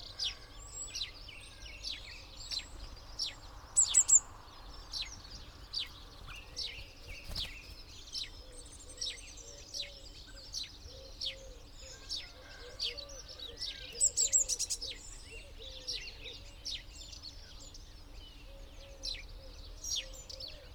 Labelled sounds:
Eurasian Blue Tit (Cyanistes caeruleus)
- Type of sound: call